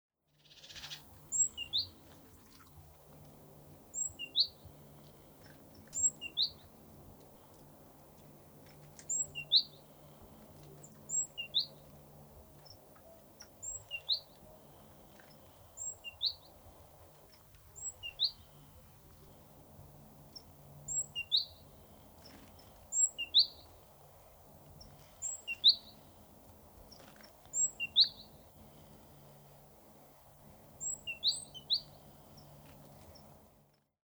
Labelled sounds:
Great Tit (Parus major)
- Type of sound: call
- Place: Høsbjør, Ringsaker, County of Hedmark, Norway
- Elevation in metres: 150
- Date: 2019-01-19 12:20